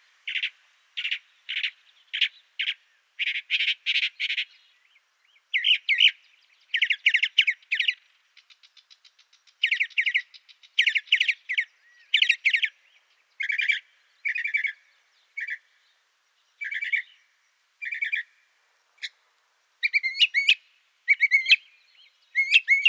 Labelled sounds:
Northern Mockingbird (Mimus polyglottos)
- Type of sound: song